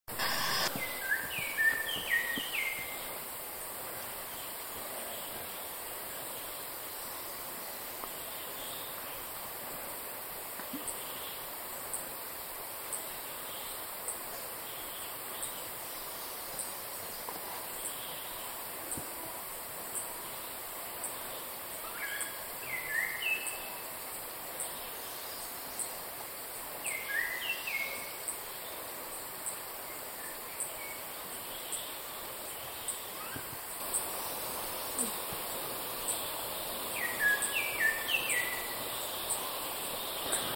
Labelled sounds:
Lesser Vasa Parrot (Coracopsis nigra)
- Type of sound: call
- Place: Chez Aroll, Masoala NP, Madagascar
- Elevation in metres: 200
- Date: 2013-11-09 08:30